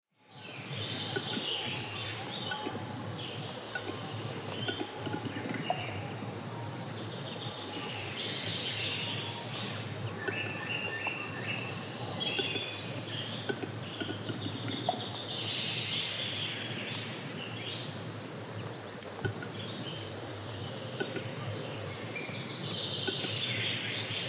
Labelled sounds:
Western Capercaillie (Tetrao urogallus)
- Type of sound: song
- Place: Östervåla area, Uppland, Sweden
- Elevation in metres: 50
- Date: 2012-04-15 05:35